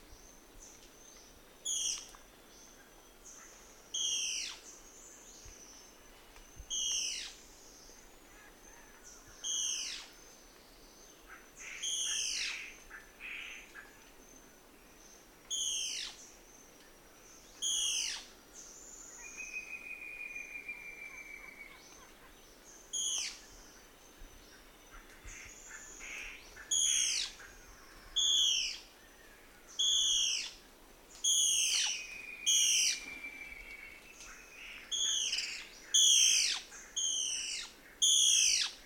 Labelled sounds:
Black-spotted Bare-eye (Phlegopsis nigromaculata)
- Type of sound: call, song
- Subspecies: bowmani
- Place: Canaã dos Carajás, Pará, Brazil
- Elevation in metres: 550
- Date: 2023-04-17 08:00